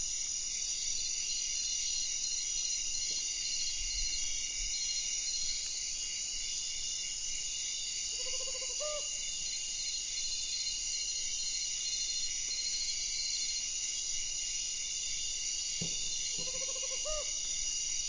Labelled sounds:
Tropical Screech Owl (Megascops choliba)
- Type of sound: song